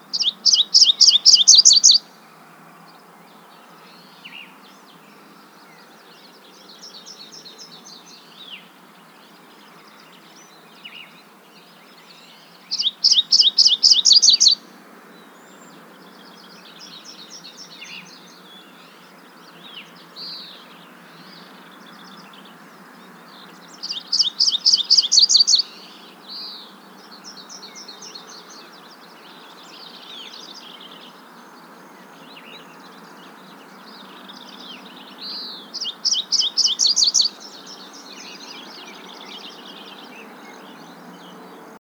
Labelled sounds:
MacGillivray's Warbler (Geothlypis tolmiei)
- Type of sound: song